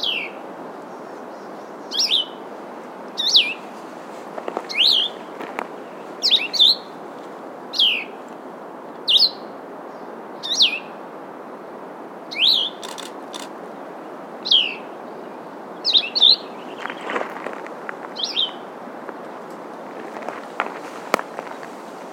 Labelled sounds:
Cassin's Vireo (Vireo cassinii)
- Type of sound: song